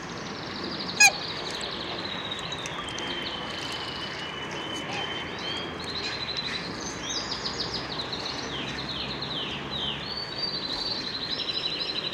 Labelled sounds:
Black Swan (Cygnus atratus)
- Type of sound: alarm call, call, song
- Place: La Celle-les-Bordes, Yvelines, Île-de-France, France
- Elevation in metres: 130
- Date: 2020-01-25 13:00